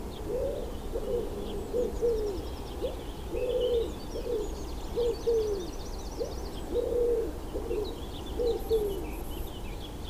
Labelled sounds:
Common Wood Pigeon (Columba palumbus)
- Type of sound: call
- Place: Linden, Cuijk, Noord-Brabant, Netherlands
- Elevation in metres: 10
- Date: 2021-04-30 06:50